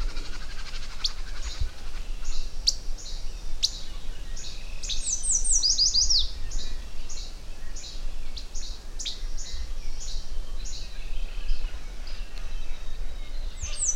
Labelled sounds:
Least Flycatcher (Empidonax minimus)
- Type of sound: call